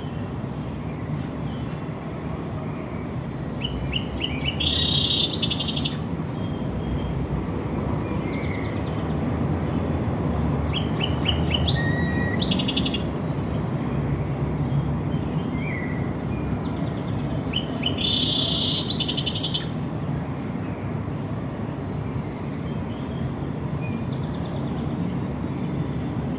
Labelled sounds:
Song Sparrow (Melospiza melodia)
- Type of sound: song